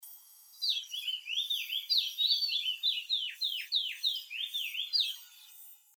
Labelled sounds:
Caqueta Seedeater (Sporophila murallae)
- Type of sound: song
- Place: Finca San Jorge, Morelia/Caquetá, Colombia
- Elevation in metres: 240
- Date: 2020-07-05 07:00